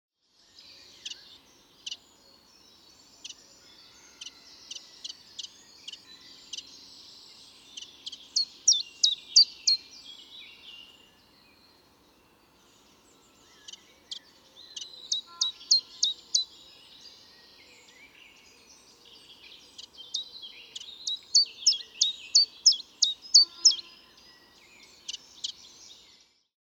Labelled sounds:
Common Chiffchaff (Phylloscopus collybita)
- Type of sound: song
- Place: Bornem, Antwerpen, Vlaanderen, Belgium
- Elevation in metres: 0
- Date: 2020-05-26 07:45